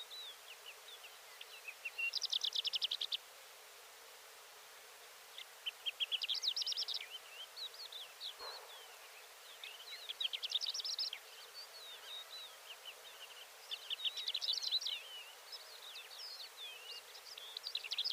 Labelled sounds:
Greater Short-toed Lark (Calandrella brachydactyla)
- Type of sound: call